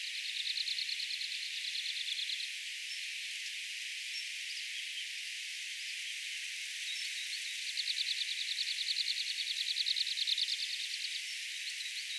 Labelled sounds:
Arctic Warbler (Phylloscopus borealis)
- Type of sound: song
- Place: Baikal Ringing Station, Tankhoy, Irkutsk, Russian Federation
- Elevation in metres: 440
- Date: 2018-06-06 08:40